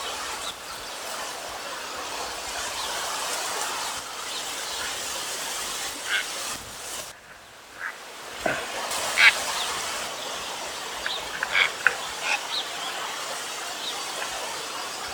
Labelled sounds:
Purple Heron (Ardea purpurea)
- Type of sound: call